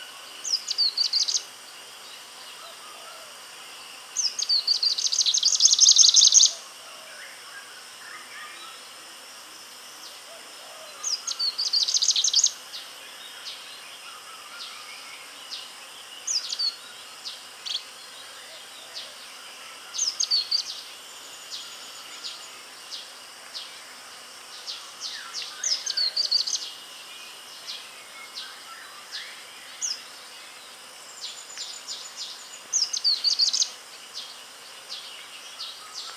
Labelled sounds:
Grey-breasted Prinia (Prinia hodgsonii)
- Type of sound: song